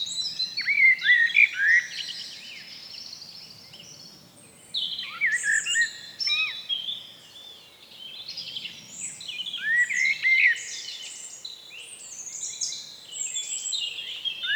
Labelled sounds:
Common Blackbird (Turdus merula)
- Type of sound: song